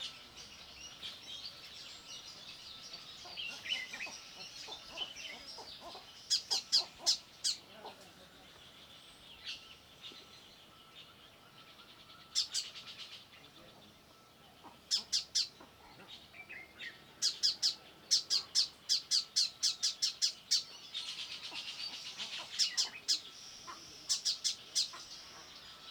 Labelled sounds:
Beautiful Sunbird (Cinnyris pulchellus)
- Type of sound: song